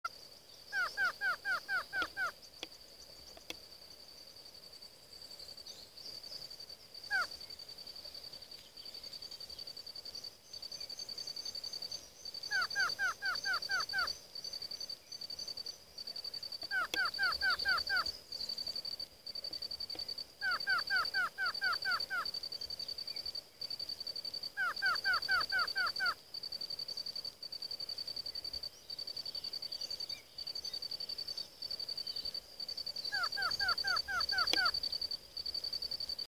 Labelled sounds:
Variable Antshrike (Thamnophilus caerulescens)
- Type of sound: song
- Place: Poções, Bahia, Brazil
- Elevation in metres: 1000
- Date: 2016-10-22 07:00